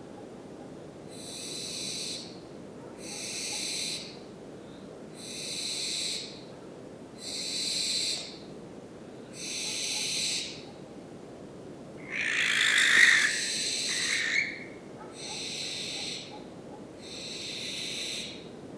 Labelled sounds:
Western Barn Owl (Tyto alba)